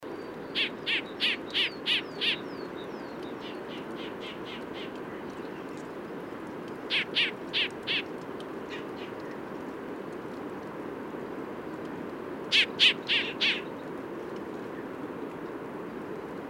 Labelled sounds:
Red-fronted Rosefinch (Carpodacus puniceus)
- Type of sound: call
- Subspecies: longirostris
- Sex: male
- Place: Wolong-Balangshan Rd, tunnel area, Sichuan, China
- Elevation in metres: 3500
- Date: 2014-06-08 10:00
- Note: This call type not mentioned in A Field Guide to the Birds of China (MacKinnon and Phillips)